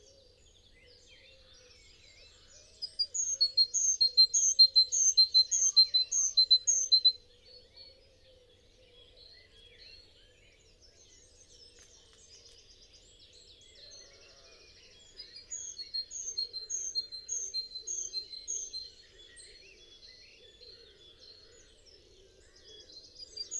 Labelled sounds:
Great Tit (Parus major)
- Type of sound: song